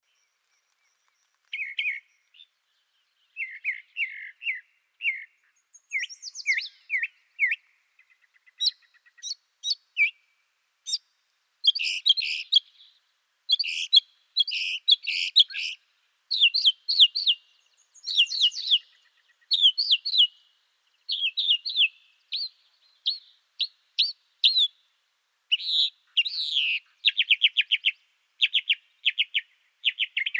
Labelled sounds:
Northern Mockingbird (Mimus polyglottos)
- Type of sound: song
- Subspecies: polyglottos
- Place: San Bernardino National Wildlife Refuge, Cochise County, Arizona, United States
- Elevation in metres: 1100
- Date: 2015-05-17 10:31